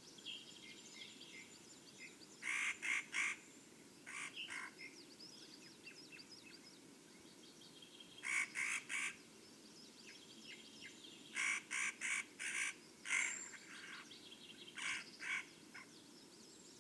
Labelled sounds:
Spotted Nutcracker (Nucifraga caryocatactes)